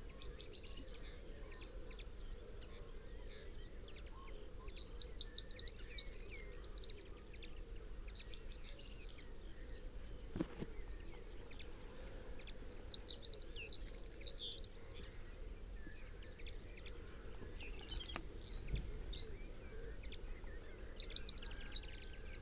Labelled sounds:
Corn Bunting (Emberiza calandra)